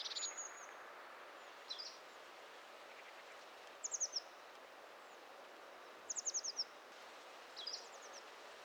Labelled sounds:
Hume's Leaf Warbler (Phylloscopus humei)
- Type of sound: call
- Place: Brandholmen, Nyköping, Sweden
- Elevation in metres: 0
- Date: 2020-12-23 09:27
- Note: Olympus LS-11, Telinga Pro mic